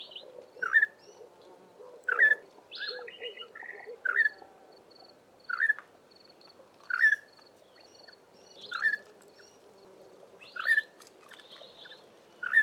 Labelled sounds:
Lesser Swamp Warbler (Acrocephalus gracilirostris)
- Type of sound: song
- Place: Makana Local Municipality (near Makhanda), Western District, Eastern Cape, South Africa
- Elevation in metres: 440
- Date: 2021-07-16 09:30